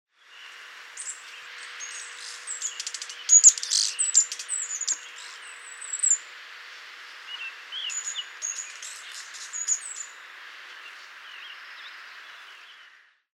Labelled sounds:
Green-backed Firecrown (Sephanoides sephaniodes)
- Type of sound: call
- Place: PN Puyehue-Aguas Calientes, X Región, Chile
- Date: 2018-12-02 20:30